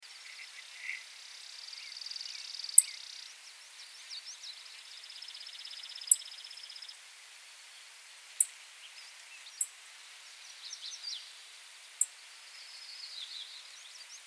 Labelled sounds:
Chipping Sparrow (Spizella passerina)
- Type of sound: call, song
- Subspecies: arizonae
- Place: Keenes Horse Camp/ Muddy Meadows Area, Skamania County, Washington, United States
- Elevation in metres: 1300
- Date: 2015-06-17 17:08
- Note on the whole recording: Appears to be two birds singing